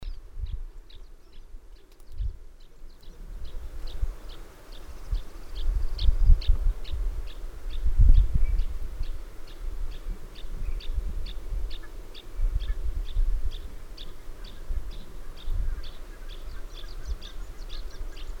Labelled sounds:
Jalca Tapaculo (Scytalopus frankeae)
- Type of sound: song
- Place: km 12, 8 after fork to Acobamba, Huancayo, Peru
- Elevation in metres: 4128
- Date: 2007-05-23 13:00